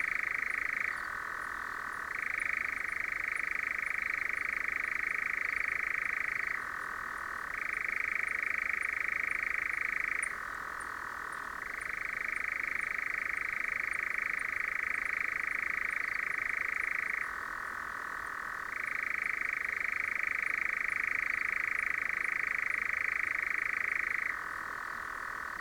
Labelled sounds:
European Nightjar (Caprimulgus europaeus)
- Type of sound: song